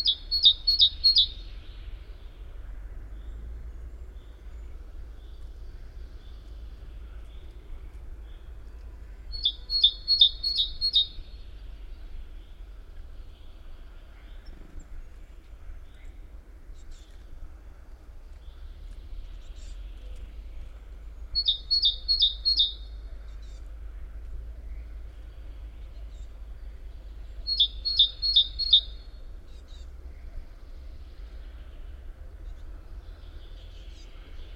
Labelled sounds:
Great Tit (Parus major)
- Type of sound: song